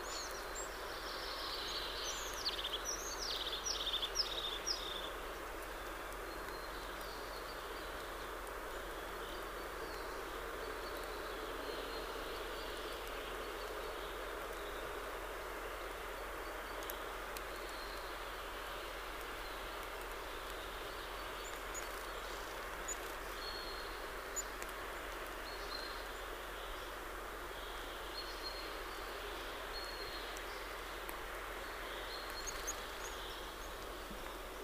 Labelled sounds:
European Crested Tit (Lophophanes cristatus)